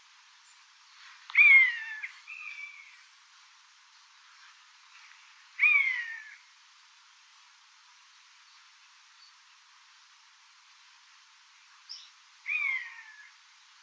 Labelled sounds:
Common Buzzard (Buteo buteo)
- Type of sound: call
- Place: Westbroek, De Bilt, Utrecht, Netherlands
- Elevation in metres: 0
- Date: 2017-09-20 13:14